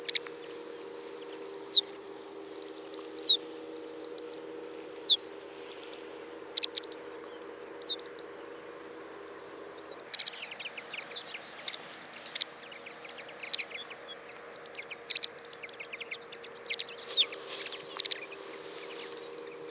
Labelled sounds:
Lapland Longspur (Calcarius lapponicus)
- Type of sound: call, flight call
- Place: Baie d'Authie, France
- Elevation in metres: 0
- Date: 2020-10-18 07:30